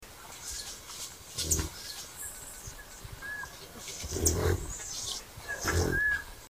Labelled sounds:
Empress Brilliant (Heliodoxa imperatrix)
- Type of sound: call
- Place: Paz de las Aves, Pichincha, Ecuador
- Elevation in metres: 1900
- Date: 2010-07-07 10:30
- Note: calls from a female bird at a feeder